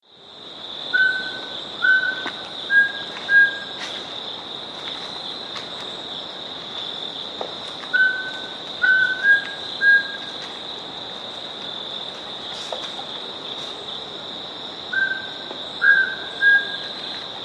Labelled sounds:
Mountain Scops Owl (Otus spilocephalus)
- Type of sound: song
- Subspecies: hambroecki
- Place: Alishan Township, Chiayi County, Taiwan
- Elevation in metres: 2200
- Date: 2017-09-26 20:30